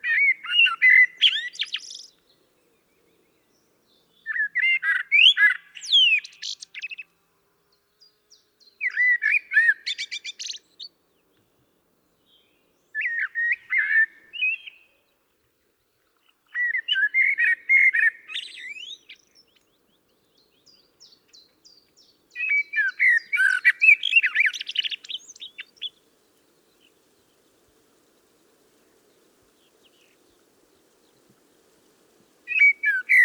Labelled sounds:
Common Blackbird (Turdus merula)
- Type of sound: song